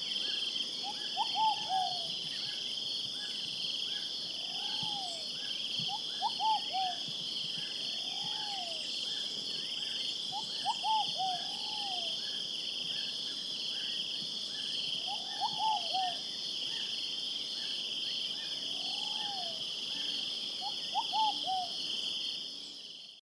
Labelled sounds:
Ruddy Pigeon (Patagioenas subvinacea)